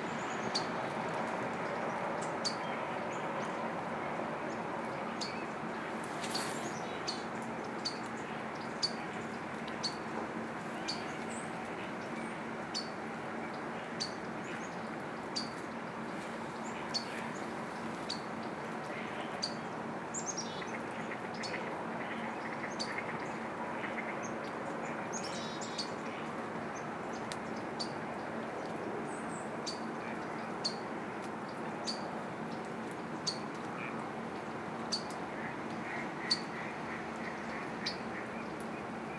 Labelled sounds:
Northern Waterthrush (Parkesia noveboracensis)
- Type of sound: call